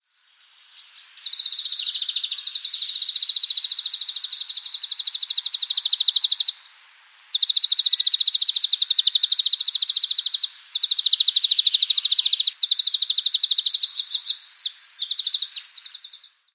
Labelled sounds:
European Greenfinch (Chloris chloris)
- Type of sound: song
- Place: Levanger, Nord-Trøndelag, Norway
- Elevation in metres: 170
- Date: 2017-04-29 14:00